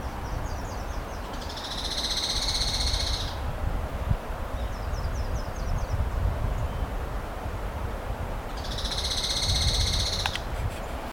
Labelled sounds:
Striped Treehunter (Thripadectes holostictus)
- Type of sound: song